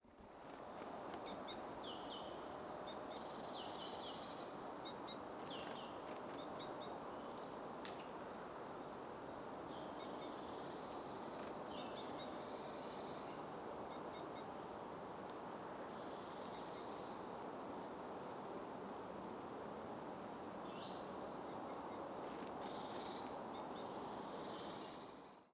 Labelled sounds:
Great Tit (Parus major)
- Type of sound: call
- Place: ROD Browarnik (near Tychy), Tychy, śląskie, Poland
- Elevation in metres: 260
- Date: 2021-02-18 10:15